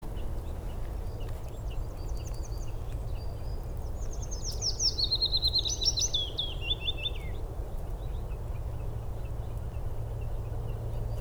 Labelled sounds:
Willow Warbler (Phylloscopus trochilus)
- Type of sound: song
- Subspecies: yakutensis
- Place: Noyabrsk, Gorod Noyabr'sk, Yamalo-Nenetskiy, Russian Federation
- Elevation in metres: 90
- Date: 2018-06-01 18:00